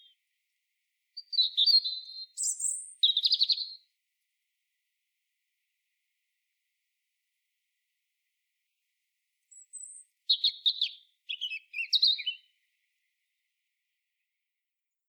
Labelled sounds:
European Robin (Erithacus rubecula)
- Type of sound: song